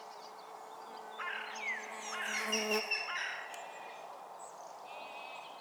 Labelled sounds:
European Green Woodpecker (Picus viridis)
- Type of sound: begging call
- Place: Ravlunda skjutfält, Skåne, Sweden
- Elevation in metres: 30
- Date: 2018-07-30 06:00